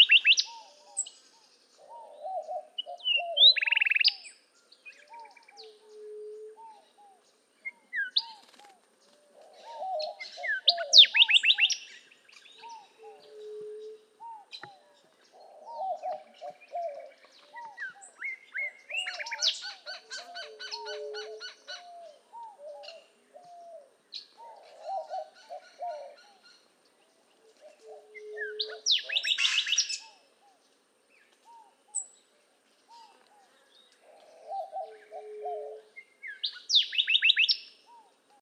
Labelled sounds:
Sinaloa Wren (Thryophilus sinaloa)
- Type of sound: song